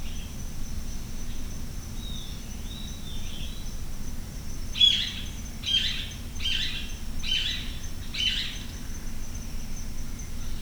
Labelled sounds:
Boat-billed Flycatcher (Megarynchus pitangua)